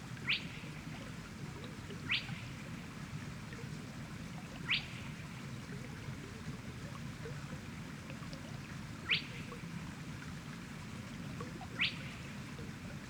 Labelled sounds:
Spotted Crake (Porzana porzana)
- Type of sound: song